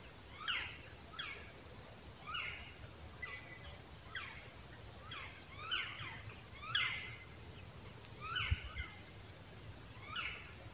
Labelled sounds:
Black Woodpecker (Dryocopus martius)